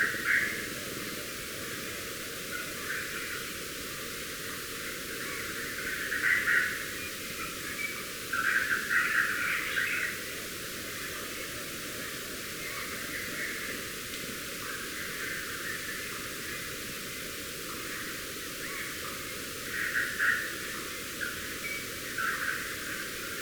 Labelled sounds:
Little Greenbul (Eurillas virens)
- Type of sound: song